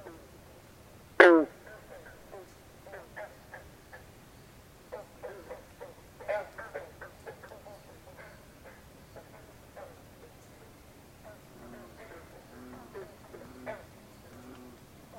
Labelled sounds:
Bronze Frog (Aquarana clamitans)
- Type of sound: advertisement call